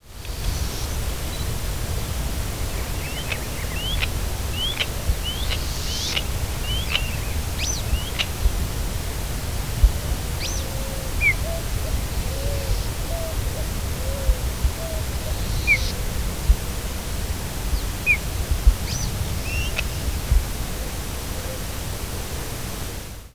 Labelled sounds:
White-tailed Kite (Elanus leucurus)
- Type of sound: call, song
- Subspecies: leucurus
- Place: Unesp de Rio Claro, Rio Claro, São Paulo, Brazil
- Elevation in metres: 650
- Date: 2019-07-23 15:30